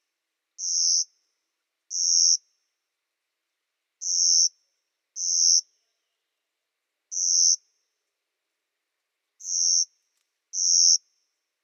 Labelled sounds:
Baikal Bush Warbler (Locustella davidi)
- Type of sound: song